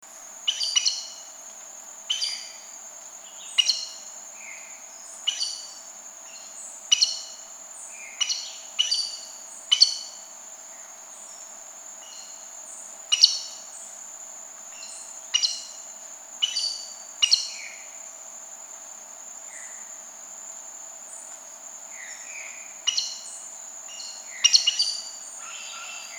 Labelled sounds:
Black-necked Aracari (Pteroglossus aracari)
- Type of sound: call
- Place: RPPN Estação Veracel, Porto Seguro, Bahia, Brazil
- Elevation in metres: 90
- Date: 2017-04-04 07:00
- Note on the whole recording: FCF2052 - Fonoteca Casa da Floresta